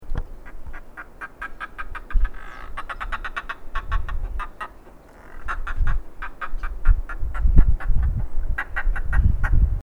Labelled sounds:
Northern Fulmar (Fulmarus glacialis)
- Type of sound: call
- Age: adult
- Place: Quendale, Shetland Islands, Scotland, United Kingdom
- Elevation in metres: 40
- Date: 2023-02-13 09:30
- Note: Calls from pair occupying old Raven nest